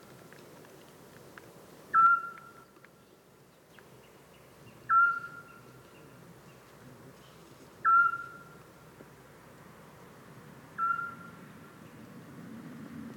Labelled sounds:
Eurasian Scops Owl (Otus scops)
- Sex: male
- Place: Rochefort, Namur, Wallonie, Belgium
- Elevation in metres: 170
- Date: 2021-05-31 00:00